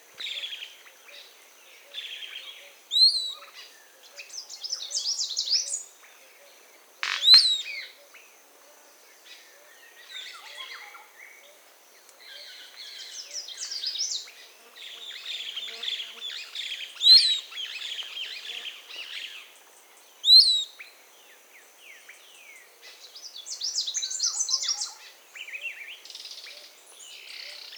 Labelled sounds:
Piratic Flycatcher (Legatus leucophaius)
- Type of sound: call